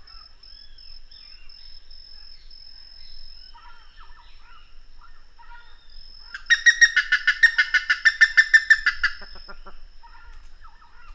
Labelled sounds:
Plumbeous Ibis (Theristicus caerulescens)
- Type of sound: song